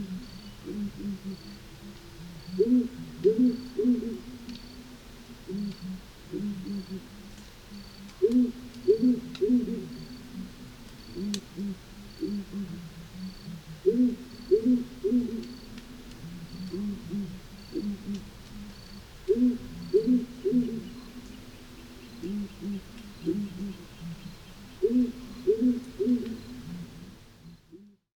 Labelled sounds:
Southern Ground Hornbill (Bucorvus leadbeateri)
- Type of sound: song